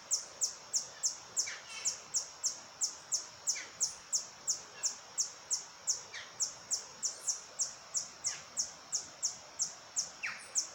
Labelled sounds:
Rufous-tailed Hummingbird (Amazilia tzacatl)
- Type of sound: song